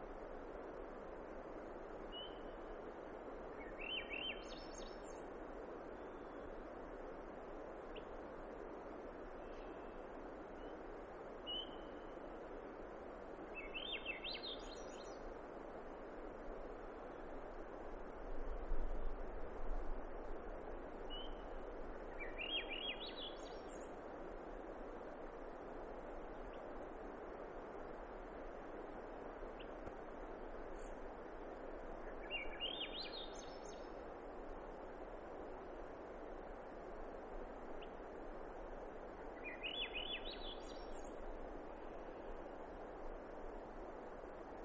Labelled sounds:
Swainson's Thrush (Catharus ustulatus)
- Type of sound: song